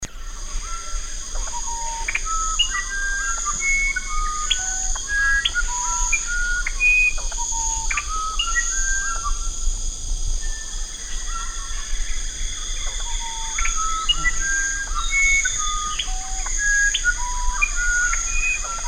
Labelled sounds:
Musician Wren (Cyphorhinus arada)
- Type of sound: song
- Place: Reserva Extrativista Alto Juruá. Pedra Pintada, Brazil
- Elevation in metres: 240
- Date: 1999-09-17 17:20